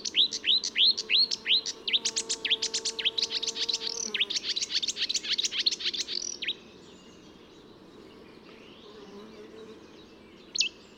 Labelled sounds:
Marsh Warbler (Acrocephalus palustris)
- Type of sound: song